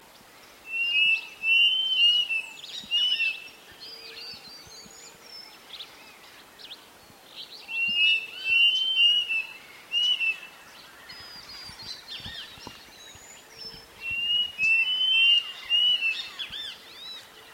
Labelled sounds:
Striped Cuckoo (Tapera naevia)
- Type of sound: song
- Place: Sendero La Guacamaya, Nicaragua
- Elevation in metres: 150
- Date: 2016-05-12 07:00